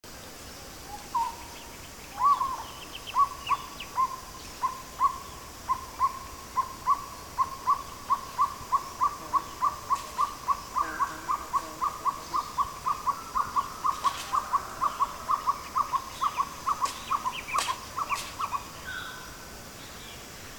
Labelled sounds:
Asian Barred Owlet (Glaucidium cuculoides)
- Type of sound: song
- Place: Sabsadao Station, Thablan National Park, Thailand
- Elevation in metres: 280
- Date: 2014-03-11 10:15